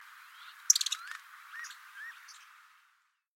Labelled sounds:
Yellowhammer (Emberiza citrinella)
- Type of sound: flight call
- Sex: male
- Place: Bellechasse, FR, Switzerland
- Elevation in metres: 440
- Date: 2017-03-04 10:00